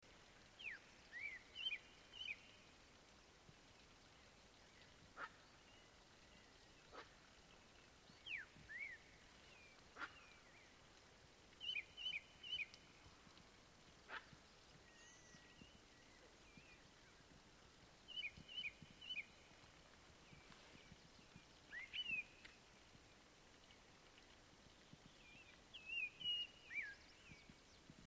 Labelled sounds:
Kessler's Thrush (Turdus kessleri)
- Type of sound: song
- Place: Bei Mu-Ping area, Wolong-Balang Shan highway, Sichuan, China
- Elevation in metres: 3458
- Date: 2010-05-03 8:00